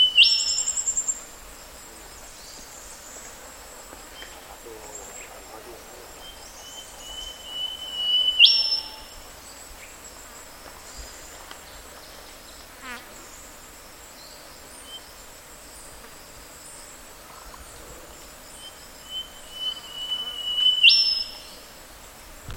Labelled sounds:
Drab Whistler (Pachycephala griseonota)